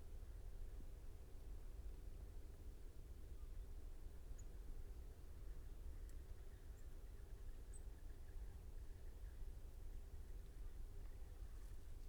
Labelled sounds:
Great Tit (Parus major)
- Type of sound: call